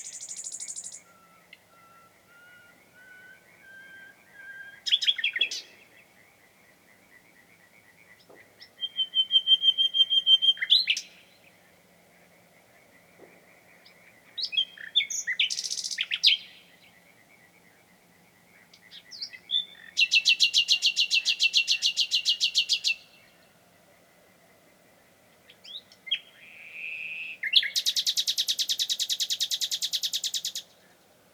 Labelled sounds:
Common Nightingale (Luscinia megarhynchos)
- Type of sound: song